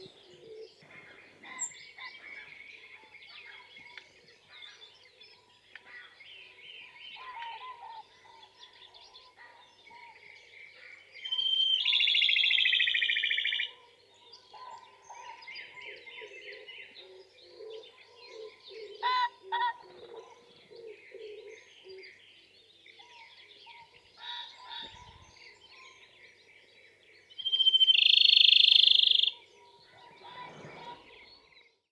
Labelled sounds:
Rufous-tailed Robin (Larvivora sibilans)